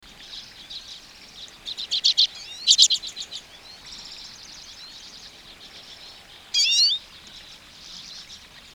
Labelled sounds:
Arctic Redpoll (Acanthis hornemanni)
- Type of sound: song
- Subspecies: exilipes
- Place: Safety Sound, Nome Census Area, Alaska, United States
- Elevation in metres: 0
- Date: 2013-05-24 14:30
- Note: group #5. Natural vocalizations; song and call from one of a group of eight or so birds flying over a large patch of willows not far off the ocean